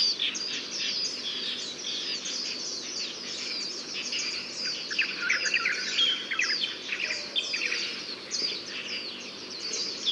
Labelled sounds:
Light-vented Bulbul (Pycnonotus sinensis)